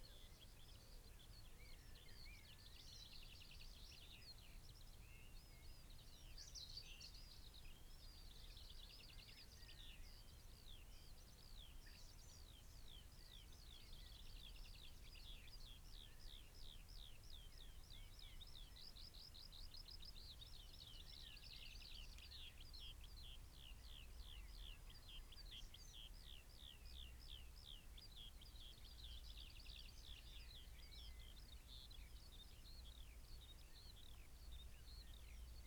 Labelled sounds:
Common Whitethroat (Curruca communis)
- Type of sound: song